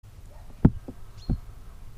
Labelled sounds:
Common Chaffinch (Fringilla coelebs)
- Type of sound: call
- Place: lora del río, sevilla, andalucía, Spain
- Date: 2014-02-01
- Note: Characteristic call of the perched bird in winter. Mediterranean mixed forest with bush too. Llamada característica de los pinzones posados en invierno. Bosque mediterráneo de olivos, alcornoques y pinos con matorral abundante de jara, mirto y otras especies